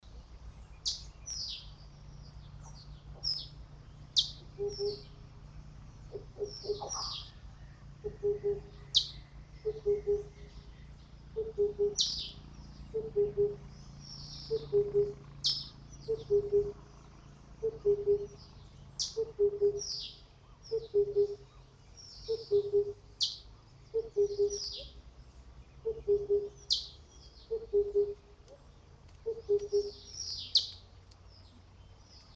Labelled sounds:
Himalayan Cuckoo (Cuculus saturatus)
- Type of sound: call, song
- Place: Tikjuk, West Sikkim, Sikkim, India
- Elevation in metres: 2000
- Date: 2015-05-05 07:00